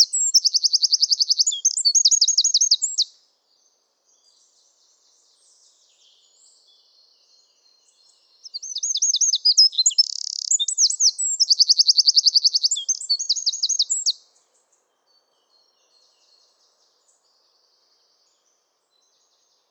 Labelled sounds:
Eurasian Wren (Troglodytes troglodytes)
- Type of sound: song